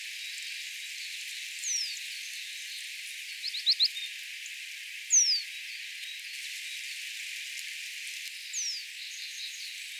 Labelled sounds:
Common Reed Bunting (Emberiza schoeniclus)
- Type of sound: call
- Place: Baikal Ringing Station, Tankhoy, Irkutsk, Russian Federation
- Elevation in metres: 440
- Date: 2018-05-18 08:55